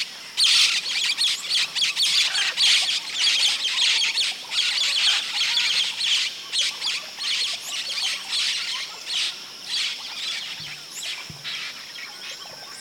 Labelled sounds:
Blue-headed Parrot (Pionus menstruus)
- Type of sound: song